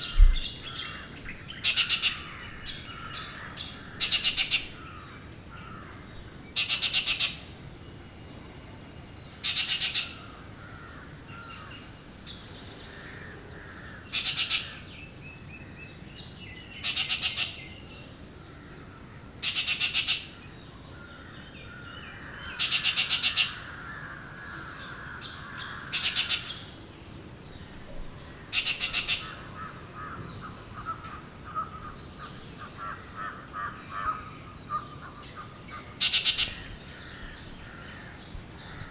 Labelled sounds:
Rufous Treepie (Dendrocitta vagabunda)
- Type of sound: call